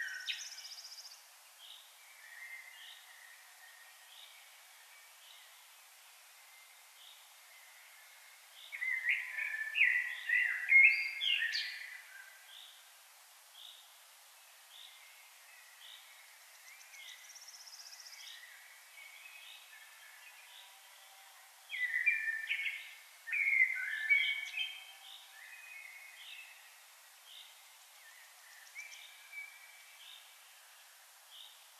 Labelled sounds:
Common Blackbird (Turdus merula)
- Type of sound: song